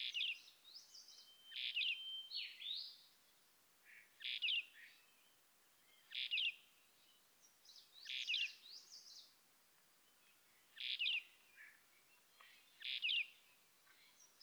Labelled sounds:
Brown Bullfinch (Pyrrhula nipalensis)
- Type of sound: call